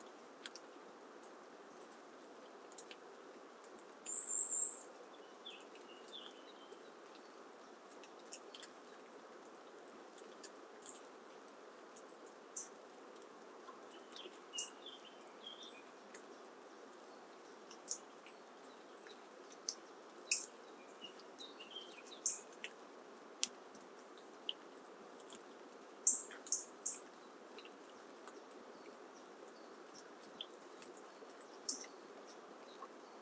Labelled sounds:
Goldcrest (Regulus regulus)
- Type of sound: call